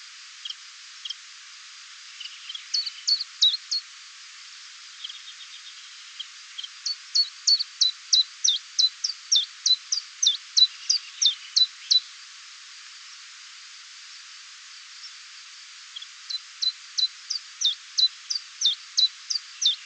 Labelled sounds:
Common Chiffchaff (Phylloscopus collybita)
- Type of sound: song